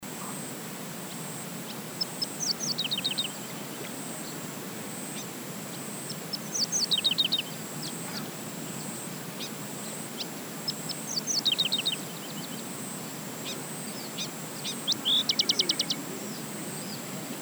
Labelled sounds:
Horsfield's Bush Lark (Mirafra javanica)
- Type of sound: flight call, song
- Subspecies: williamsoni
- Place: Prolay, Kouk Thlok Kraom, Cambodia
- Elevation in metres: 20
- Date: 2013-03-09 08:00
- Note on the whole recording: Flight song high over dry grasslands